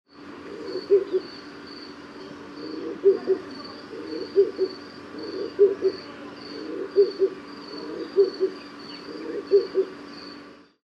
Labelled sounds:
Red-eyed Dove (Streptopelia semitorquata)
- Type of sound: call
- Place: Creighton area, Kwazulu-Natal, South Africa
- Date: 2014-10-30 08:00